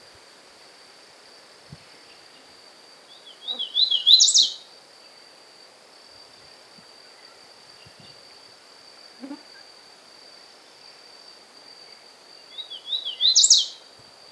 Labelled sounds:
Hooded Warbler (Setophaga citrina)
- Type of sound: song
- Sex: male
- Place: Steinhatchee Springs Unit SRWMD, Lafayette County, Florida, United States
- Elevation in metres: 10
- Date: 2019-04-04 09:30
- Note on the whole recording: Two male Hooded Warblers, one nearby the other farther away, counter-singing in wet hardwoods with very dense mid and understory. Both birds were ultimately seen, recorded, and photographed. Several other HOWA were singing in the same area and habitat. Noise reduction applied in Audacity to remove hiss